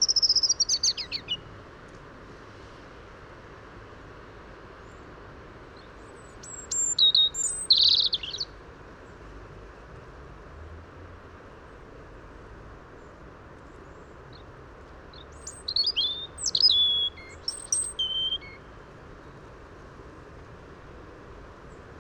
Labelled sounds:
European Robin (Erithacus rubecula)
- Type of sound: song